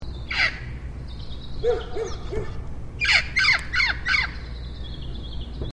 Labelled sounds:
Red-crowned Amazon (Amazona viridigenalis)
- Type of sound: call
- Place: Altadena residence, Los Angeles Cty., California, United States
- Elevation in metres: 460
- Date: 2012-06-29 07:03
- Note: Parrot and neighborhood dog conversing briefly. Recorded in a residential area